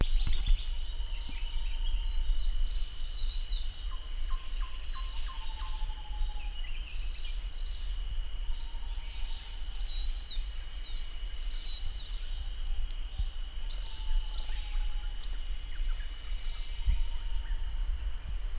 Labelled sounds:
Green Iora (Aegithina viridissima)
- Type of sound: Call
- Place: Planted Forests Zone, Wildlife Buffer, Sarawak, Malaysia
- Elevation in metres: 200
- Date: 2011-04-02 08:30
- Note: Visual confirmation